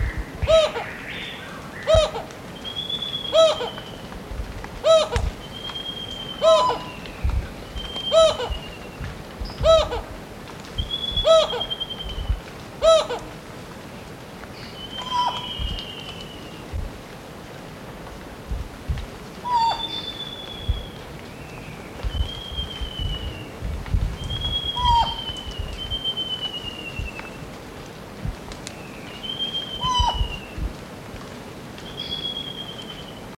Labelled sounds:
Jocotoco Antpitta (Grallaria ridgelyi)